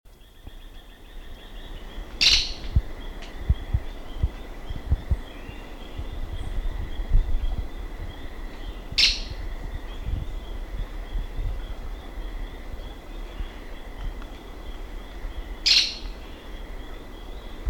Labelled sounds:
Streak-capped Treehunter (Thripadectes virgaticeps)
- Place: SFF Otún Quimbaya, vereda La Suiza, Colombia
- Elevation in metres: 1950
- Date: 2001-07-08